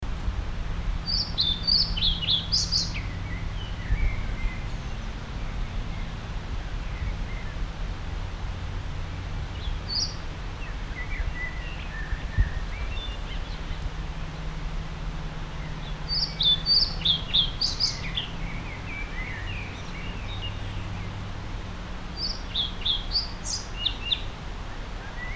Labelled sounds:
European Pied Flycatcher (Ficedula hypoleuca)
- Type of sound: song
- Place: Bergen, Bergen, Hordaland, Norway
- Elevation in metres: 140
- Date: 2014-05-19 22:00